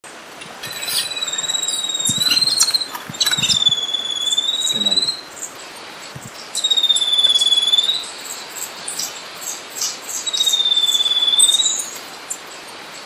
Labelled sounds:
Chestnut-crowned Becard (Pachyramphus castaneus)
- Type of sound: song
- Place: PE Intervales, Ribeirao Grande, São Paulo, Brazil
- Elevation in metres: 950
- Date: 2018-09-12 7:49